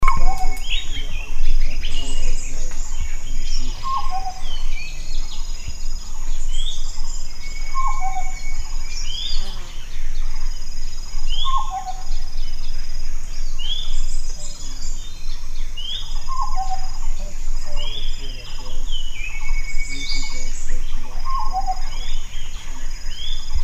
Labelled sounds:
Large Scimitar Babbler (Erythrogenys hypoleucos)
- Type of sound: call
- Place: Digboi Oilfields, Assam, India
- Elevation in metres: 220
- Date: 2011-04-09 10:30